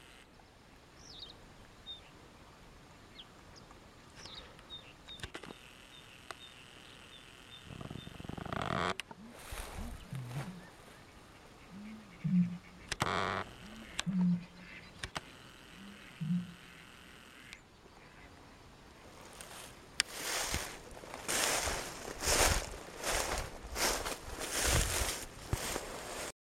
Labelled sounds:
Eurasian Bittern (Botaurus stellaris)
- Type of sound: song
- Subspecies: stellaris
- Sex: male
- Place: Toky, Pidvolochys'kyi district, Ternopil's'ka oblast, Ukraine
- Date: 2014-04-22